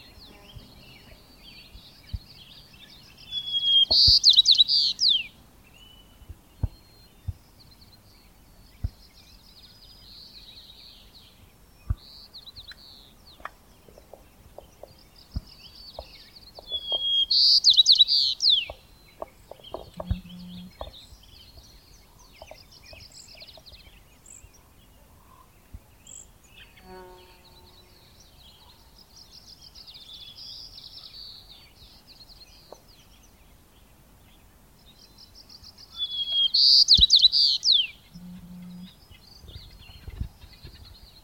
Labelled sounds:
White-crowned Sparrow (Zonotrichia leucophrys)
- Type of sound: song
- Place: White Salmon, Klickitat County, Washington, United States
- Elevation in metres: 550
- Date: 2018-06-20 06:30